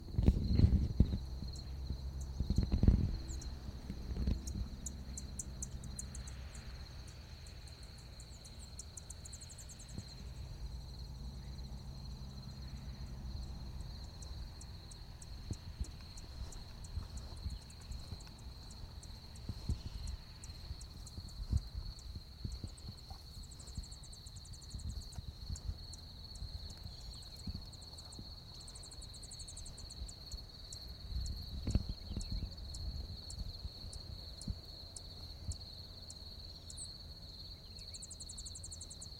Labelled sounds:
Field Sparrow (Spizella pusilla)
- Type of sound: flight call
- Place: Sandy Hook, Monmouth Co., NJ, United States
- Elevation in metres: 0
- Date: 2022-09-03 08:00